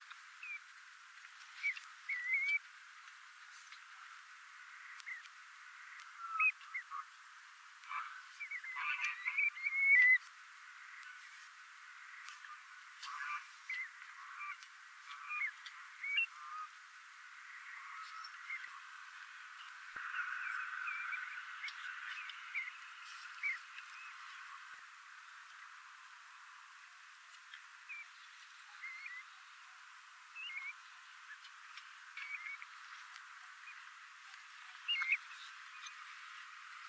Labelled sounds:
European Golden Plover (Pluvialis apricaria)
- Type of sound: flight call
- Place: Grosseto, Provincia di Grosseto, Toscana, Italy
- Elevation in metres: 0
- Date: 2014-01-01 16:00